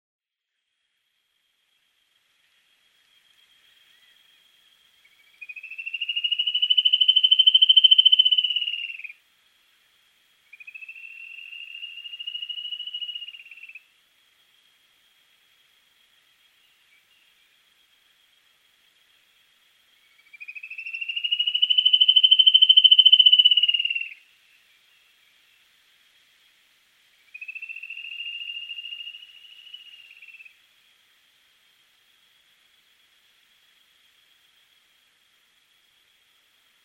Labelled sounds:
Spot-backed Antshrike (Hypoedaleus guttatus)
- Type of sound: song
- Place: Yacutinga Lodge, Andresito, Misiones, Argentina